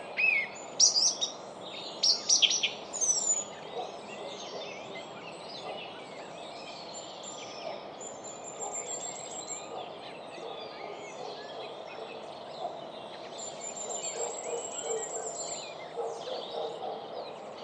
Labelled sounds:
Song Thrush (Turdus philomelos)
- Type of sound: song